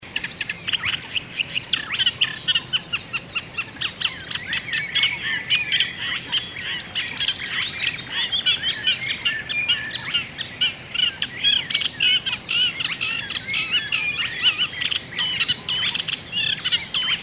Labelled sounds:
Eurasian Reed Warbler (Acrocephalus scirpaceus)
- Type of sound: song
- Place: Porsemosen, Denmark
- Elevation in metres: 10
- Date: 1982-05-14